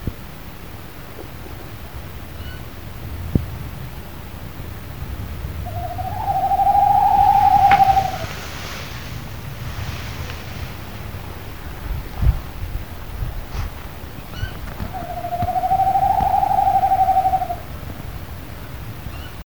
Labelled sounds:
Tawny Owl (Strix aluco)
- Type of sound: call